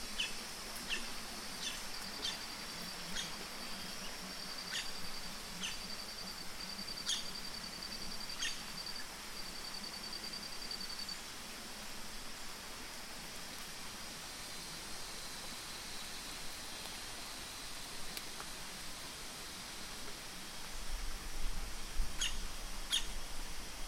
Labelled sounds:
Campo Flicker (Colaptes campestris)
- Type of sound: call
- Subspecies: campestris
- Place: Rio Bonito de Baixo - Nova Friburgo - RJ, Brazil
- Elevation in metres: 850
- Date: 2016-02-10 08:15